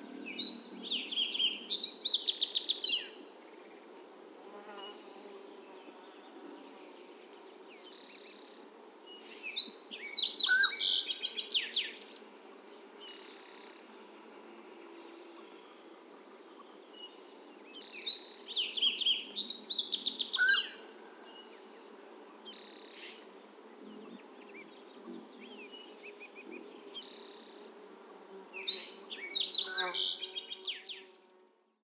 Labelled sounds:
Mountain Quail (Oreortyx pictus)
- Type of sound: call